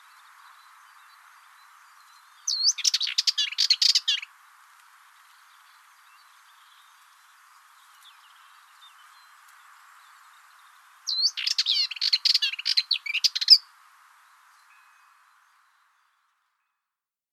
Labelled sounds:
Sardinian Warbler (Curruca melanocephala)
- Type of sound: song